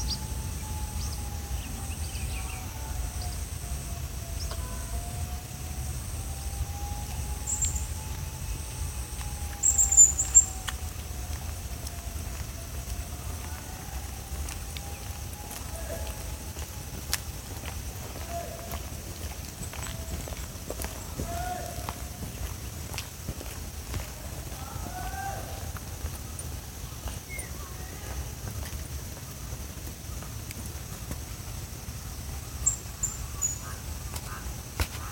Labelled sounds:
Vernal Hanging Parrot (Loriculus vernalis)
- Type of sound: call, flight call, song
- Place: Vythiry (near Pookode), Wayanad, Kerala, India
- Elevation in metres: 850
- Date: 2019-08-31 17:30